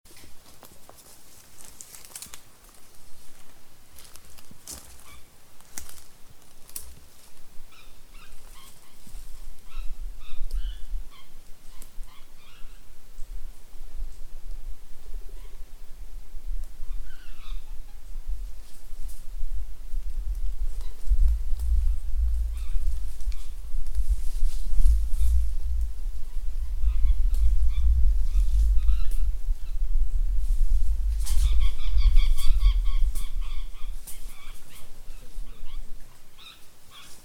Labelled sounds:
Fuertes's Parrot (Hapalopsittaca fuertesi)
- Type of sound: call, flight call
- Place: Reserva La Montaña, Alto Quindío, Salento, Quindío, Colombia
- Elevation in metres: 2800
- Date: 2014-07-02 06:30